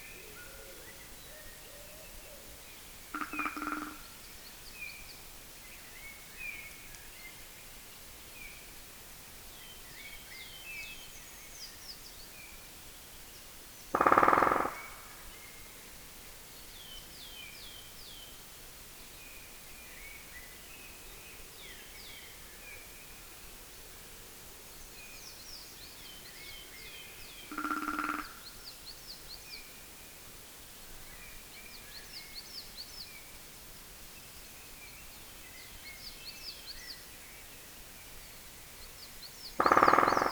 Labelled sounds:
Great Spotted Woodpecker (Dendrocopos major)
- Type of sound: drumming